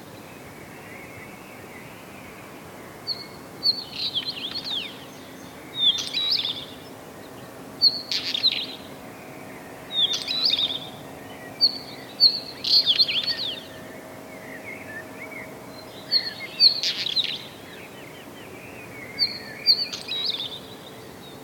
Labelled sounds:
Northern Wheatear (Oenanthe oenanthe)
- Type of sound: song